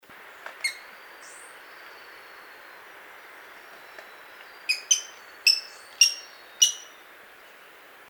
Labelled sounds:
Brown-breasted Bamboo Tyrant (Hemitriccus obsoletus)
- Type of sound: call, song
- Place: Itatiaia National Park. Agulhas Negras road, Brazil
- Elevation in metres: 2100
- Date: 2004-07-04 07:52